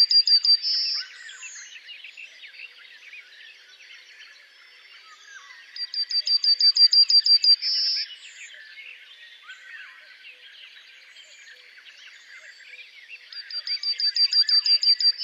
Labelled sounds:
Yellowhammer (Emberiza citrinella)
- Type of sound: song